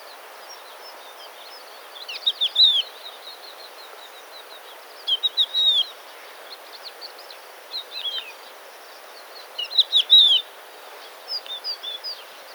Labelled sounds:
Thekla's Lark (Galerida theklae)
- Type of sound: song
- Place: Ervedal, Avis, Portalegre, Portugal
- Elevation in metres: 200
- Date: 2022-09-15 09:30
- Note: Bird perched on a small stone, 10cm high, singing repeatedly. Editing: High-pass filter, some amplification. Recorder: Olympus LS-12 Microphone: Recorder internal